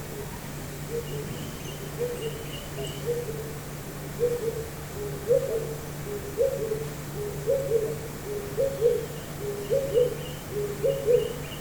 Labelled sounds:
Red-eyed Dove (Streptopelia semitorquata)
- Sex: male
- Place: Gwarimpa, Abuja Municipal Area Council, Federal Capital Territory, Nigeria
- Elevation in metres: 480
- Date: 2021-08-06 06:30